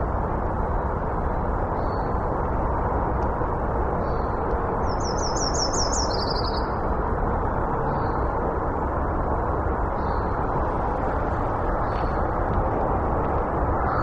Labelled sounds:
Myrtle Warbler (Setophaga coronata)
- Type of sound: song